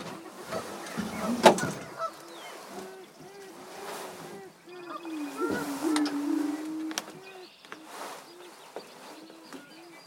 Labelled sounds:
Greater Prairie Chicken (Tympanuchus cupido)
- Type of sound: song